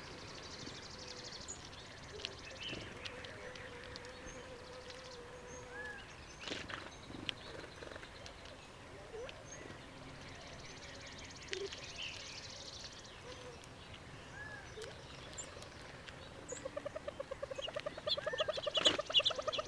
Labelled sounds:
Gambel's Quail (Callipepla gambelii)
- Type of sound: soft calls